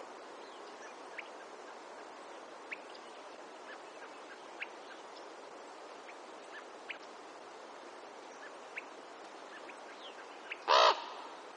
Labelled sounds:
Northern Raven (Corvus corax)
- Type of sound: call